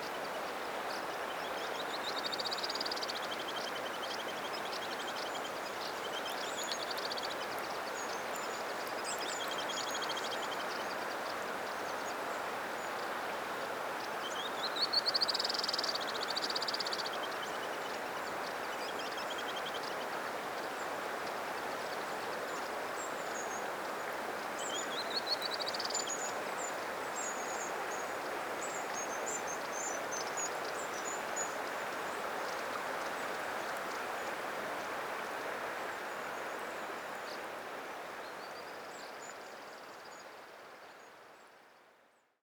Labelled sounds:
Dark-bellied Cinclodes (Cinclodes patagonicus)